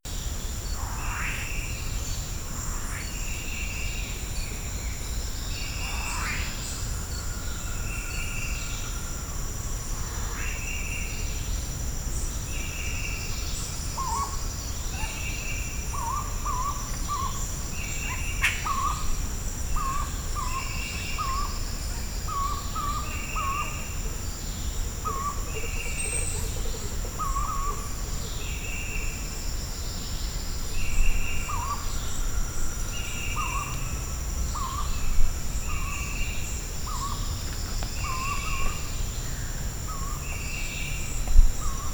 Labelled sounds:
Purple-throated Fruitcrow (Querula purpurata)
- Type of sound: call, song
- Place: Pipeline Road, Soberania National Park, Panama
- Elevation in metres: 70
- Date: 2017-03-09 06:27
- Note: Three calls of fruitcrows are presented here: (1) e.g., 0:01, 0:06; (2) e.g., 0:14, 0:16; (3) 0:18. Group was foraging at treetops. Wing whirr of Scarlet-rumped Cacique was at 0:25